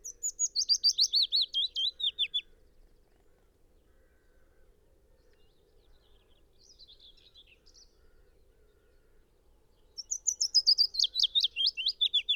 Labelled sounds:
Willow Warbler (Phylloscopus trochilus)
- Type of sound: song